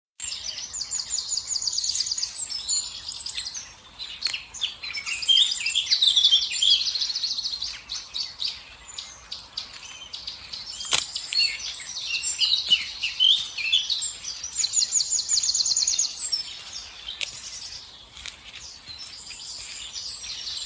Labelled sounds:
Marsh Warbler (Acrocephalus palustris)
- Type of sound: imitation, song
- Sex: male
- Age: adult
- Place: Undisclosed, Hampshire, United Kingdom
- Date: 2020-05-27 06:30
- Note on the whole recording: Heard singing in willow scrub for c10 minutes